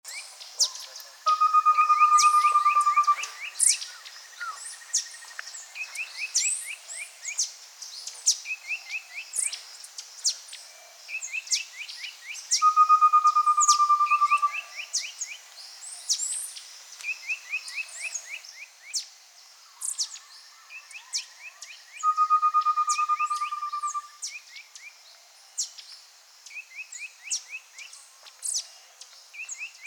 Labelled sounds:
Amazonian Pygmy Owl (Glaucidium hardyi)
- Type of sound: song
- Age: adult
- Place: below Sadiri Lodge, Bolivia
- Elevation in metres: 500
- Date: 2023-11-07 07:35
- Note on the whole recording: seen, in response to playback; 15 m up in small trees near the road; being scolded; interval shortened at 2:25, after which less background noise